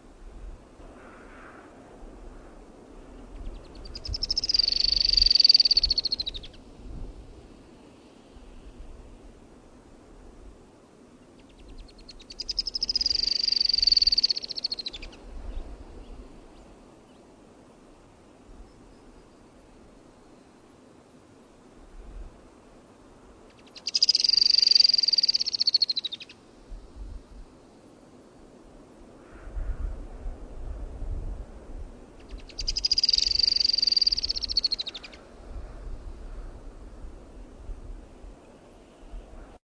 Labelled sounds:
Rusty-vented Canastero (Asthenes dorbignyi)